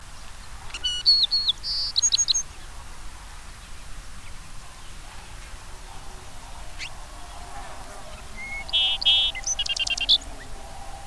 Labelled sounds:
Song Sparrow (Melospiza melodia)
- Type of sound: song
- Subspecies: mexicana
- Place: Almoloya marshes, México, Mexico
- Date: 2003-04-18 12:30
- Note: ID certainty 90%. (Archiv. tape 169 side A track 38 seq. A)